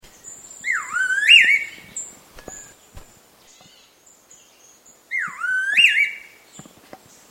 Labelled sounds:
Assam Laughingthrush (Trochalopteron chrysopterum)
- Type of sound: song
- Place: Mount Victoria, Myanmar
- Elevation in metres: 2800
- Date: 2013-11-17 11:00